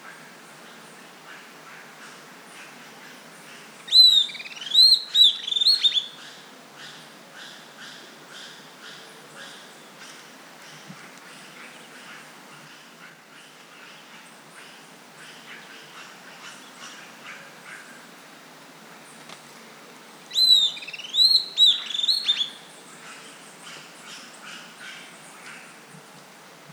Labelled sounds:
Southern Antpipit (Corythopis delalandi)
- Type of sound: song